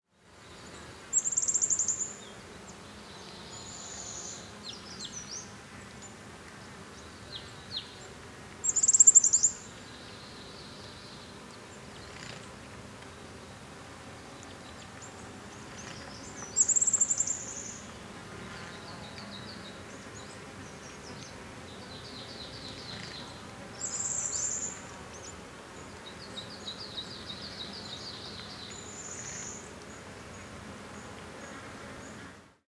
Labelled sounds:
Rusty-flanked Treecreeper (Certhia nipalensis)
- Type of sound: song
- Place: near Mangengoth, Helambu region, Nepal
- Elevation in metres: 3300
- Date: 2023-03-09 09:00